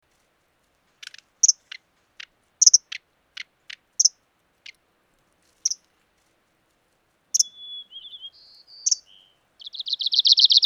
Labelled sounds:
Arctic Warbler (Phylloscopus borealis)
- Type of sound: call, song
- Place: Phelan Creek, Valdez-Cordova Borough, Alaska, United States
- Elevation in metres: 950
- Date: 2013-06-09 22:00